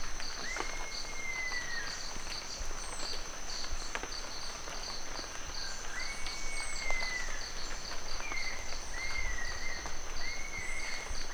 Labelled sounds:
Plumbeous Hawk (Cryptoleucopteryx plumbea)
- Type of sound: call